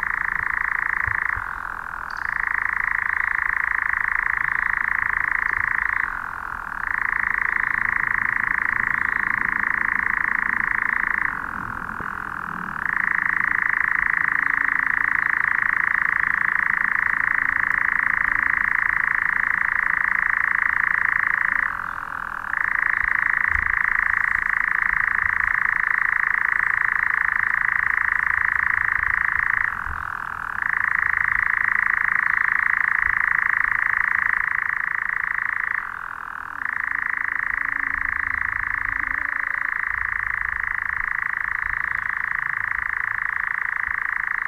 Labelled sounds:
European Nightjar (Caprimulgus europaeus)